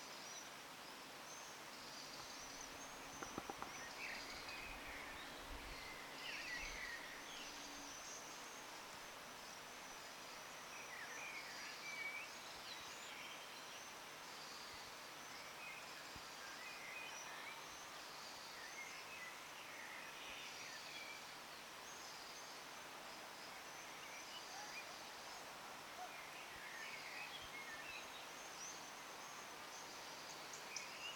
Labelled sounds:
Common Swift (Apus apus)